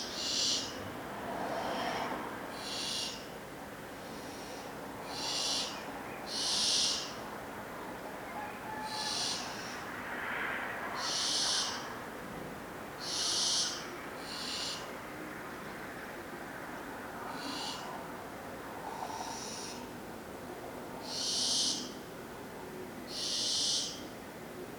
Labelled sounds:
Western Barn Owl (Tyto alba)